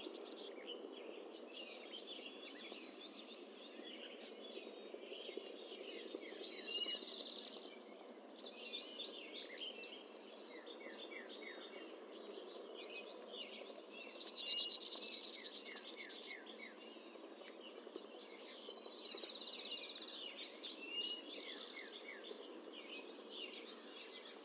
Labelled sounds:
Prairie Warbler (Setophaga discolor)
- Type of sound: song